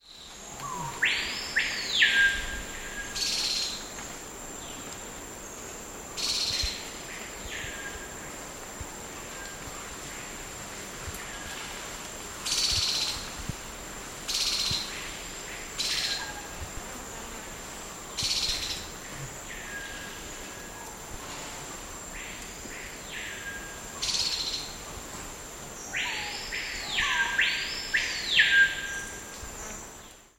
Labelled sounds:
Ferruginous-backed Antbird (Myrmoderus ferrugineus)
- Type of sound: call
- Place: Rio Grande forest reserve, Bolívar, Venezuela
- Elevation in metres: 160
- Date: 2010-01-30 00:00